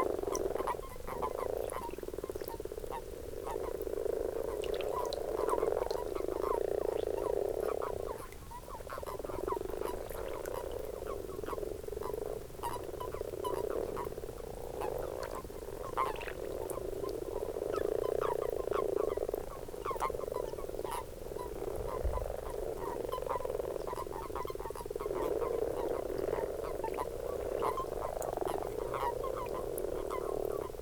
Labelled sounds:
Common Frog (Rana temporaria)
- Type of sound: advertisement call